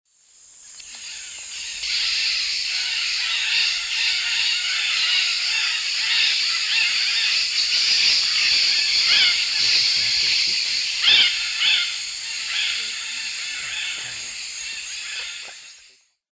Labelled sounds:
Sapphire-rumped Parrotlet (Touit purpuratus)
- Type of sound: calls
- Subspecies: viridiceps
- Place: Sucumbíos: Cuyabeno Faunistic Reserve, Ecuador
- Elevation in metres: 210
- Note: Moore et al. 2013: Bird Sounds of Ecuador DVD Large flock perched and in flight